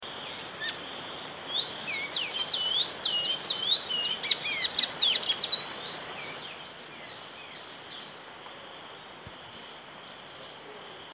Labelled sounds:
Blue-grey Tanager (Thraupis episcopus)
- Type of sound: song
- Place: French Guiana Angoulème, Mana, French Guiana
- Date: 2010-02-02 15:30